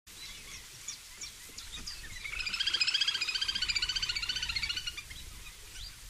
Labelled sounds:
Little Grebe (Tachybaptus ruficollis)
- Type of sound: song
- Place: brazo del este, sevilla, andalucía, Spain
- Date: 2016-01-22